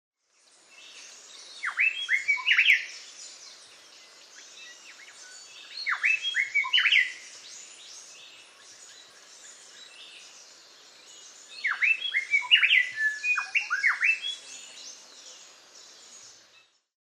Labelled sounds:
Whiskered Wren (Pheugopedius mystacalis)
- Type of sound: song
- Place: Piedra del Amor, Huila, Colombia
- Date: 2021-11-16 05:30